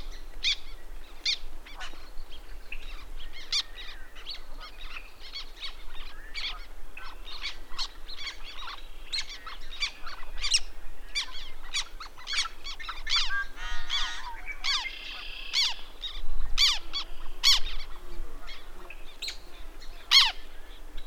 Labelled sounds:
Black Tern (Chlidonias niger)
- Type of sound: call